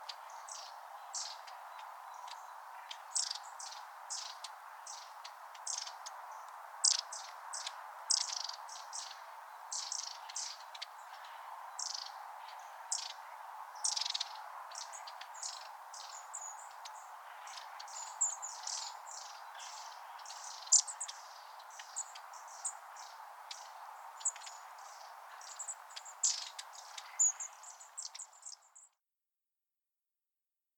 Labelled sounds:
Long-tailed Tit (Aegithalos caudatus)